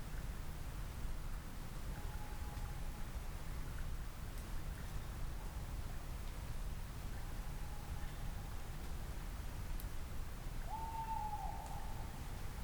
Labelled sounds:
Tawny Owl (Strix aluco)
- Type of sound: song